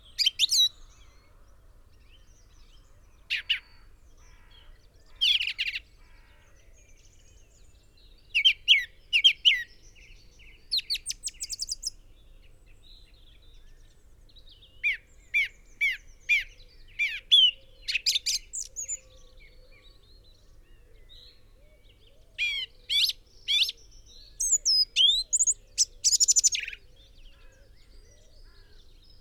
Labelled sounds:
Song Thrush (Turdus philomelos)
- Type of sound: song